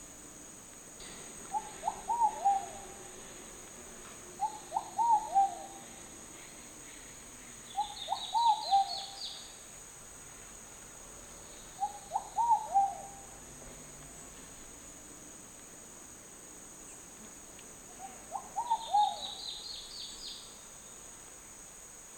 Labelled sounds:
Ruddy Pigeon (Patagioenas subvinacea)
- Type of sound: song
- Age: adult
- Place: Baures (near Cotoca), Itenez, Beni Department, Bolivia
- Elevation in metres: 220
- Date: 2021-05-17 16:35
- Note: Tall tierra firme forest